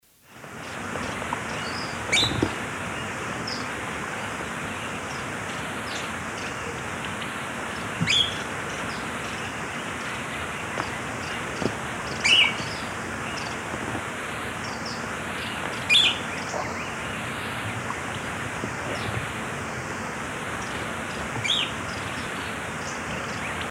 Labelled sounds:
Andean Slaty Thrush (Turdus nigriceps)
- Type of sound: subsong/song
- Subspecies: nigriceps
- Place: 7 km N Sopachuy (Chuquisaca), Bolivia
- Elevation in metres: 2500
- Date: 1995-03-25 06:10
- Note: Deciduous forest admixed with Alnus and Podocarpus. Ref.: NK CIXB 21-26